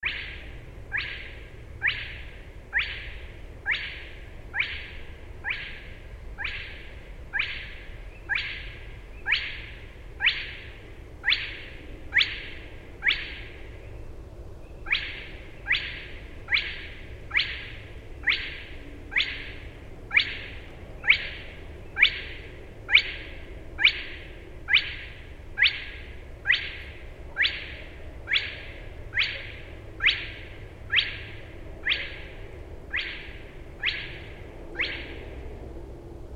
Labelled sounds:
Spotted Crake (Porzana porzana)
- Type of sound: song
- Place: Jönköping, Jönköpings län, Sweden
- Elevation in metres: 220
- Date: 2014-05-26 21:30